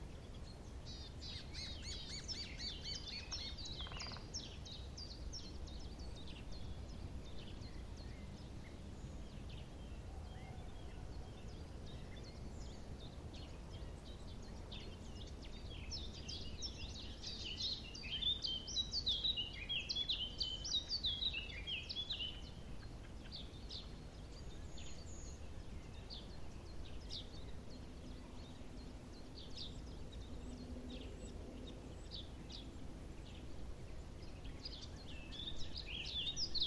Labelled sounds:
Eurasian Blackcap (Sylvia atricapilla)
- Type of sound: song
- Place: Altmarkkreis Salzwedel (near Klötze), Sachsen-Anhalt, Germany
- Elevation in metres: 60
- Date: 2021-04-20 08:05